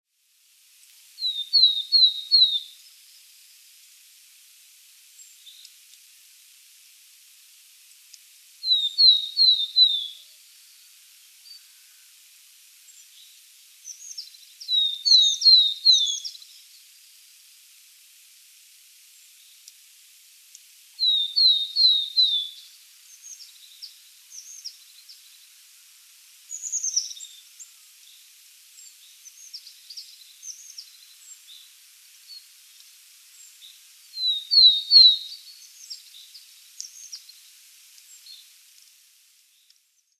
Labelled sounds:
Willow Tit (Poecile montanus)
- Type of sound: song
- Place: Saunja, Noarootsi Parish, Lääne maakond, Estonia
- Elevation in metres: 0
- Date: 2017-03-30 12:57
- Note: Recorded from webcam White-tailed eagle (Merikotkas), Saunja bay, Lääne County, Estonia